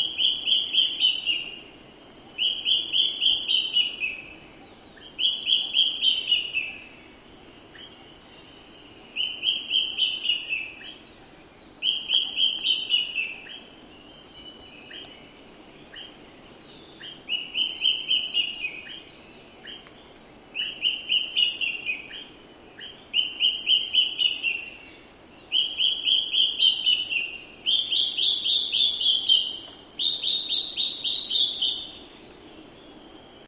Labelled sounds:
Philippine Hawk-Cuckoo (Hierococcyx pectoralis)
- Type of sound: song